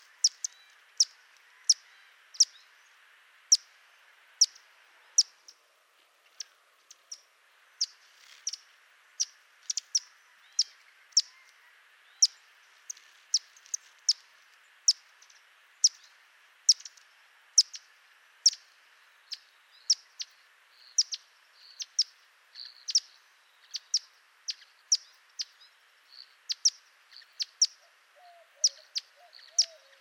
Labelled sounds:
Rivoli's Hummingbird (Eugenes fulgens)
- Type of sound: call